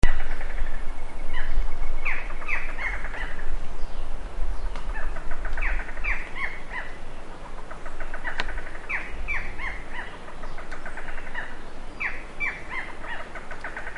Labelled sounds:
Barred Forest Falcon (Micrastur ruficollis)
- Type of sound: song
- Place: Paz de las Aves, Pichincha, Ecuador
- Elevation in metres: 1800
- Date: 2007-11-15 06:40
- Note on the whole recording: 2 birds duetting